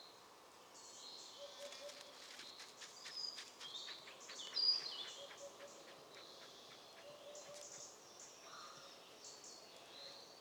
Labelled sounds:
Eurasian Hoopoe (Upupa epops)
- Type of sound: wing beats
- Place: Fontainebleau, Seine-et-Marne, Île-de-France, France
- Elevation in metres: 130
- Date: 2020-05-18 06:00